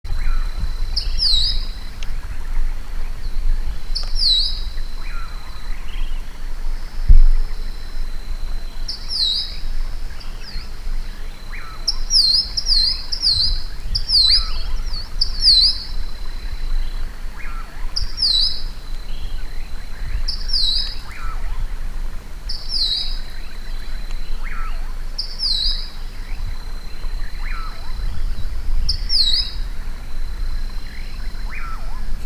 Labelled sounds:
Spot-tailed Nightjar (Hydropsalis maculicaudus)
- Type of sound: song
- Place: Cana Brava, Pedro Afonso, Tocantins, Brazil
- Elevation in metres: 200
- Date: 2011-09-08 19:00